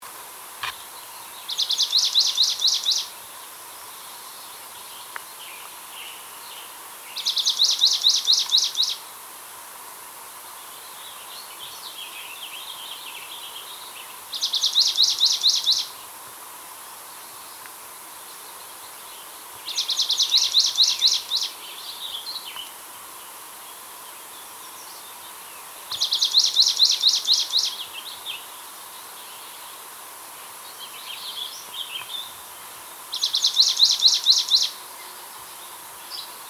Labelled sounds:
Dark-eyed Junco (Junco hyemalis)
- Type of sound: song
- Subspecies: caniceps
- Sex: male
- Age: adult
- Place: Onion Valley Reservoir, Humboldt County, Nevada, United States
- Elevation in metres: 2200
- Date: 2020-07-12 07:00
- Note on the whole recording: About 20m away in riparian aspen stand amidst sagebrush steppe